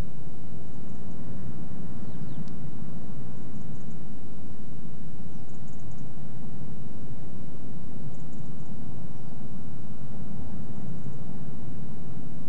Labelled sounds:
Eurasian Skylark (Alauda arvensis)
- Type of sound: flight call